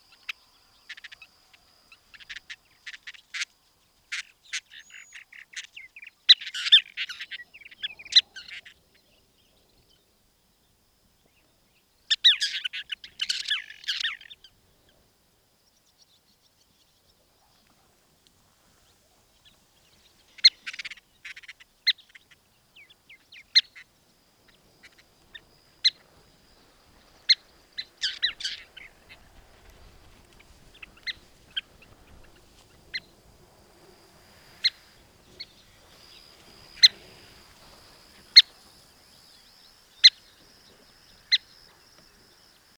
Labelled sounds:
Scissor-tailed Flycatcher (Tyrannus forficatus)
- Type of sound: call